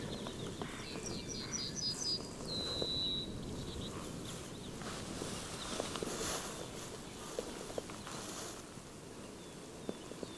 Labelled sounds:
Pine Bunting (Emberiza leucocephalos)
- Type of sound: song
- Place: Bogdain Khid, Bayanzurkh, Ulaanbaatar, Mongolia
- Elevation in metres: 1700
- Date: 2023-05-22 05:30